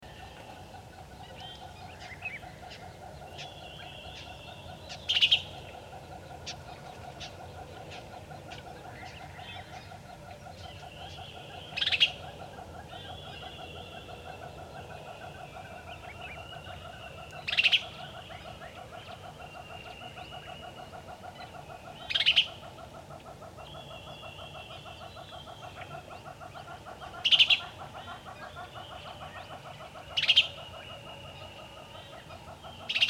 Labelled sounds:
Southern Grey-headed Sparrow (Passer diffusus)
- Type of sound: call
- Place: Hoedspruit, South Africa
- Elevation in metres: 550
- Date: 2020-04-11 07:00